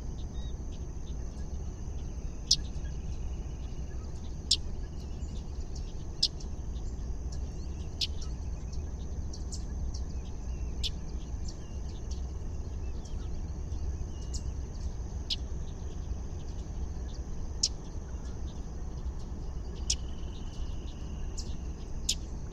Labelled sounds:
Common Yellowthroat (Geothlypis trichas)
- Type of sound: call